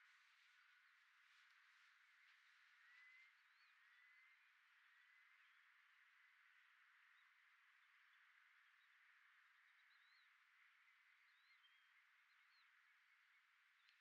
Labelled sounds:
Piping Plover (Charadrius melodus)
- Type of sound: call, flight call, song
- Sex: male
- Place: Boyd Lake State Park, Larimer County, Colorado, United States
- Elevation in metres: 1500
- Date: 2017-05-10 07:45
- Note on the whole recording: Recording filtered, amplified and spliced. Several vocalization types given at rest and in flight, including nuptial flights. Acted territorial, chasing off a killdeer at one point, and testing several sandy depressions for possible nest sites on the exposed dry lake bed. Moved regularly around a plot of about 1 acre in size. This is a vagrant (or at least an extralimital migrant) at this location, and no other members of this species were present